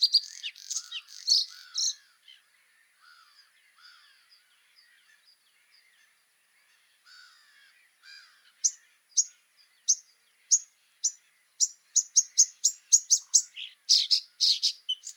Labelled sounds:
Bluethroat (Luscinia svecica)
- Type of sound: song